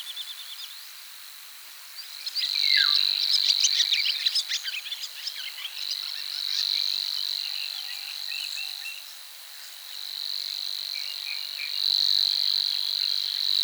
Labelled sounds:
Savi's Warbler (Locustella luscinioides)
- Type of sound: song